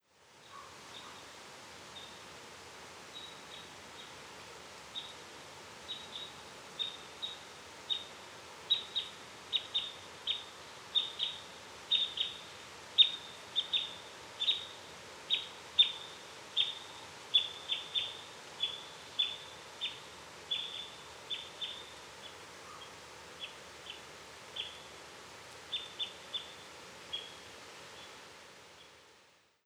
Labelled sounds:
Parrot Crossbill (Loxia pytyopsittacus)
- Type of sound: flight call
- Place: Kåddis, Umeå, Västerbottens län, Sweden
- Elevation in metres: 60
- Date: 2022-07-19 16:00
- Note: Call type N21, unattended recording